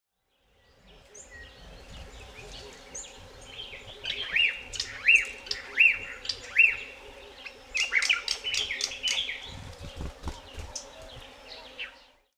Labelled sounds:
Black-backed Puffback (Dryoscopus cubla)
- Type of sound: song
- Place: Kafue National Park, Zambia
- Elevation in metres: 1100
- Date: 2023-08-25 08:00